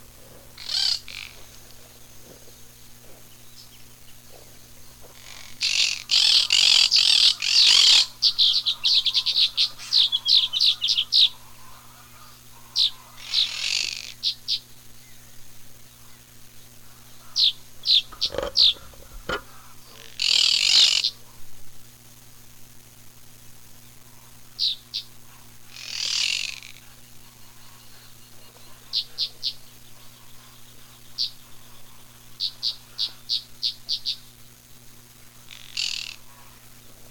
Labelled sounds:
Monk Parakeet (Myiopsitta monachus)
- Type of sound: call
- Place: South of Pixaim, Mato Grosso, Brazil
- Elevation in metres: 115
- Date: 1993-11-19